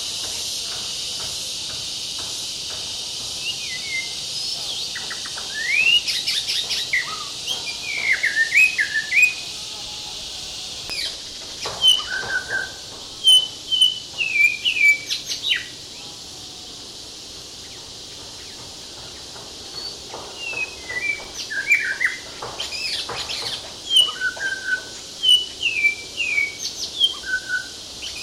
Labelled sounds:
White-vented Shama (Copsychus niger)